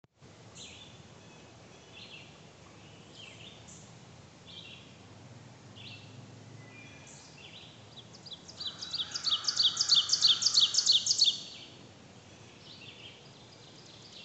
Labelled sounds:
Ovenbird (Seiurus aurocapilla)
- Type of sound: song
- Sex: male
- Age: adult
- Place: Trout Run Nature Preserve, United States
- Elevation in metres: 150
- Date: 2020-05-21 05:30
- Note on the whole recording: This recording was taken at approximately 5:30 AM. The main Ovenbird singing in this recording was seen. This recording was not altered. This was a secondary mature forest. Oaks, Maples, and Tulips are prevalent at this location. Trout Run is prime Ovenbird Habitat. This Ovenbird was approximate four (4) feet off the ground when it was singing. This bird was an adult male, and was engaging in typical singing behavior